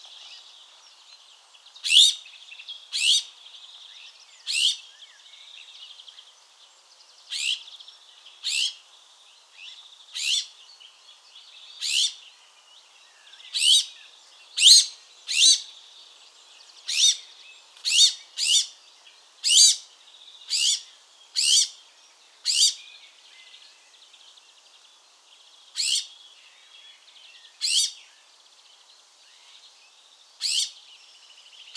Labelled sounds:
Iberian Magpie (Cyanopica cooki)
- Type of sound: call
- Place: El Condado (near Almonte), Huelva, Andalucía, Spain
- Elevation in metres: 0
- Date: 2018-05-05 09:00